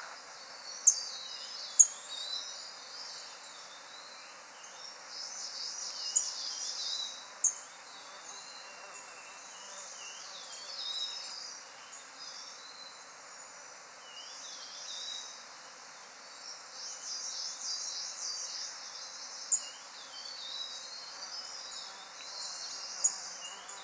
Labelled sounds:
Buff-barred Warbler (Phylloscopus pulcher)
- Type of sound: call